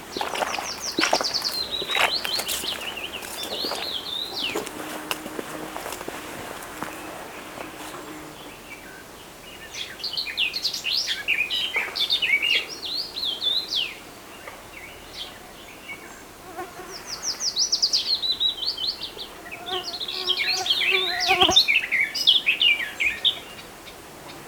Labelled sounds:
Garden Warbler (Sylvia borin)
- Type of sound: song